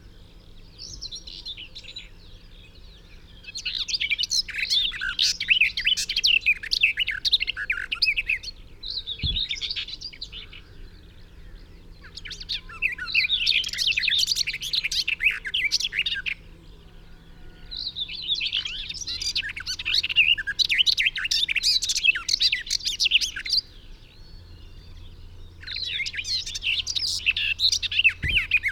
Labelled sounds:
Garden Warbler (Sylvia borin)
- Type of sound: song